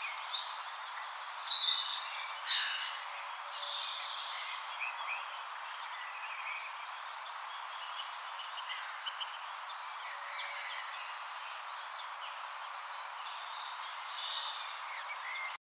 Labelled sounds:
Eurasian Blue Tit (Cyanistes caeruleus)
- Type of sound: call